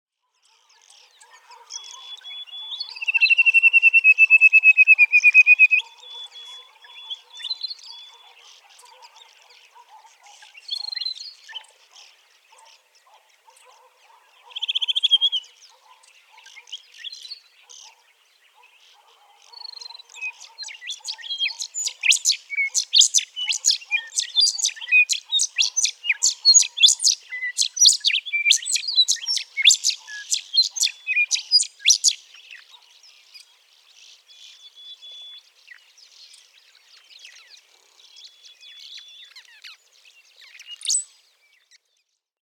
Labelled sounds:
Rufous Songlark (Cincloramphus mathewsi)
- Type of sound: call, song
- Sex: male
- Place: White Cliffs, Central Darling Shire Council, New South Wales, Australia
- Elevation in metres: 160
- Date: 2020-08-31 07:00
- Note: Trills and typical song